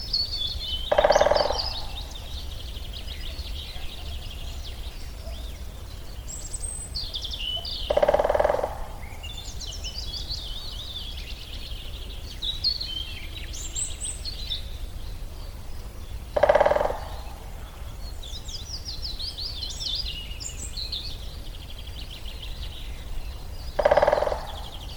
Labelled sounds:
Great Spotted Woodpecker (Dendrocopos major)
- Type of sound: drumming
- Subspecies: pinetorum
- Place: Kuligow, Mazowieckie region, Poland
- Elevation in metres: 60
- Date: 2011-05-01